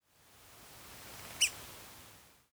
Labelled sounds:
Diuca Finch (Diuca diuca)
- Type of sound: call
- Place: Mahuida - Sendero Guayacan, Chile
- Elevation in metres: 1000
- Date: 2024-04-08 09:30